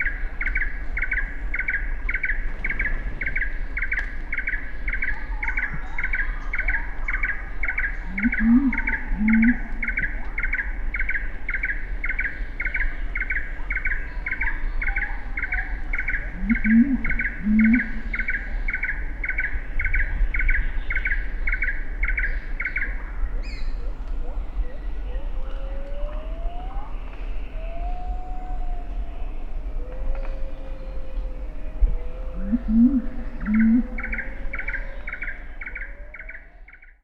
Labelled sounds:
Mountain Imperial Pigeon (Ducula badia)
- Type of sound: song